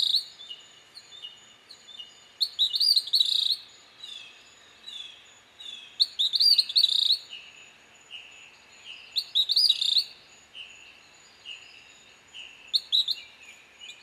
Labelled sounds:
Grey Kingbird (Tyrannus dominicensis)
- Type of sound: dawn song